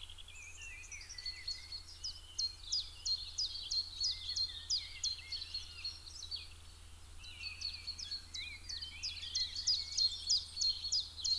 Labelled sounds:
Common Chiffchaff (Phylloscopus collybita)
- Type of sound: song